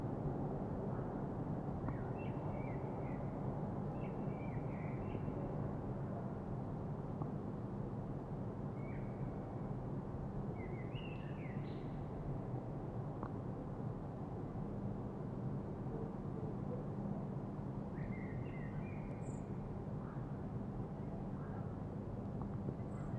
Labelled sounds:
Common Blackbird (Turdus merula)
- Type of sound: song
- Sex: male
- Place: L'vivs'ka city council (near L'viv), Lviv Oblast, Ukraine
- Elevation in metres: 320
- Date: 2021-03-14 04:30